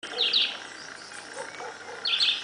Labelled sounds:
Chivi Vireo (Vireo chivi)
- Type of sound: song
- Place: Bairro do Guaraú, Peruíbe-SP, Brazil
- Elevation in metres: 0
- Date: 2007-12-15 16:20